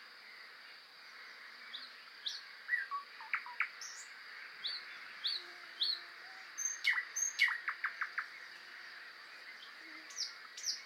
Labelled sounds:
Thrush Nightingale (Luscinia luscinia)
- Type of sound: song